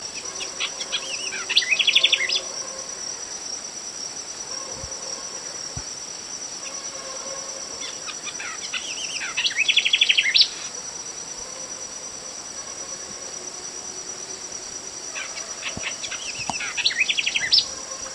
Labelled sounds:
House Wren (Troglodytes aedon)
- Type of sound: song
- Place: Estación Biológica UCA. Jinotega, Nicaragua
- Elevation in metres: 1200
- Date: 2015-11-19 15:30
- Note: Estación Biológica Juan Roberto Zarruk